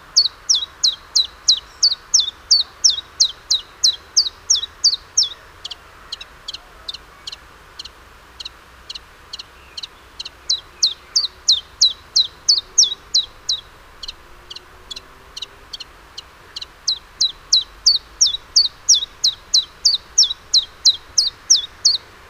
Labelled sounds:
Common Chiffchaff (Phylloscopus collybita)
- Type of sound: song